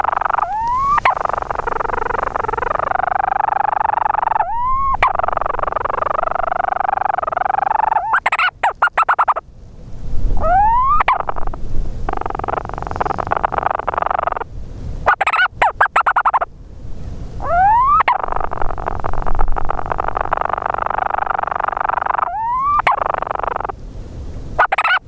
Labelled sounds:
Leach's Storm Petrel (Hydrobates leucorhous)
- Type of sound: song
- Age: adult
- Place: Mykines, Vága Municipality, Denmark
- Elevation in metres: 100
- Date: 2021-07-10 02:00